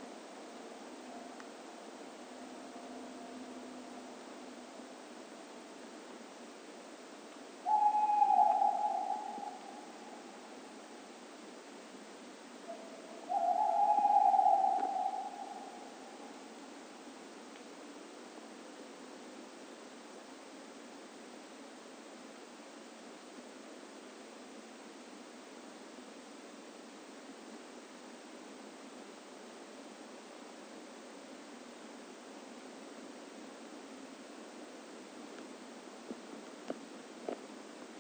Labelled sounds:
Tawny Owl (Strix aluco)
- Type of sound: call